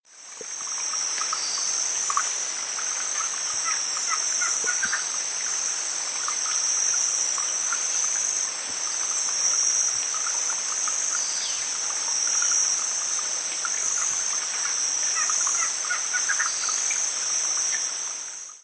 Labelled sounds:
Northern Slaty Antshrike (Thamnophilus punctatus)
- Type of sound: song
- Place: Roura, Montagne des Chevaux, French Guiana
- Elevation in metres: 110
- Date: 2019-06-09 15:30